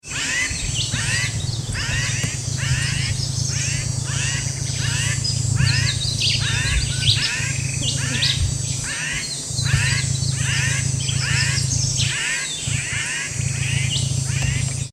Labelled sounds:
Mexican Cacique (Cassiculus melanicterus)
- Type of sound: call
- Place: Estacion biologica de Chamela, Jalisco, Mexico
- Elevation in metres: 60
- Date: 2010-07-16 8:30